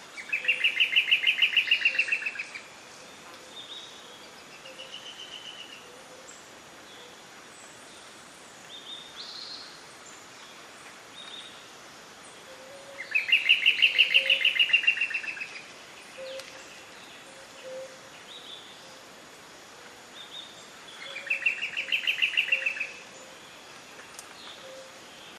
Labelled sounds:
Dusky Antbird (Cercomacroides tyrannina)
- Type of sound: song